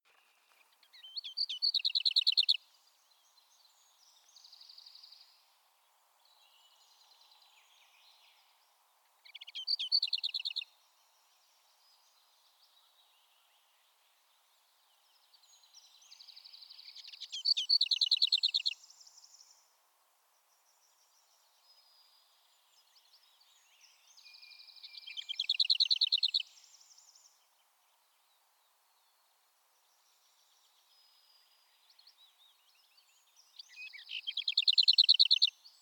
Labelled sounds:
Lesser Whitethroat (Curruca curruca)
- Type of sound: song
- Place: Kniptjärn, Falun, Sweden
- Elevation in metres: 240
- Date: 2014-05-17 06:40
- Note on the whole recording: Song from a branch high up in a birch at the edge of the forest close to brushwood